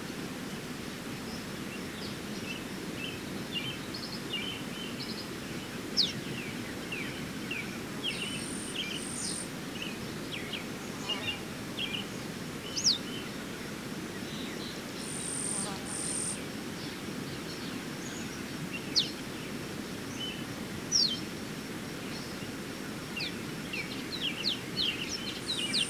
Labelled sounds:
Chestnut-bellied Seedeater (Sporophila castaneiventris)